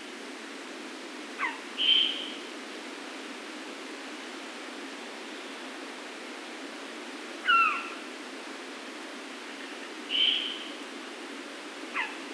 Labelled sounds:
Australian Owlet-nightjar (Aegotheles cristatus)
- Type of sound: call